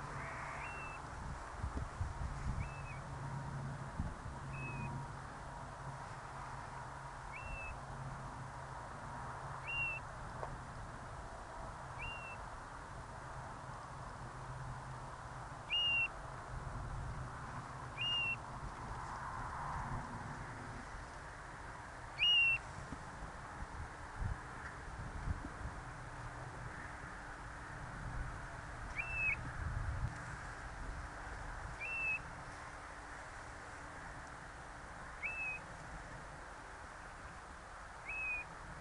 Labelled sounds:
European Golden Plover (Pluvialis apricaria)
- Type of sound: flight call